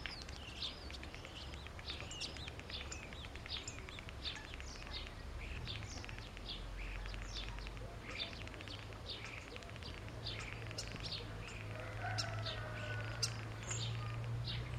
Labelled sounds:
Common Starling (Sturnus vulgaris)
- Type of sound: song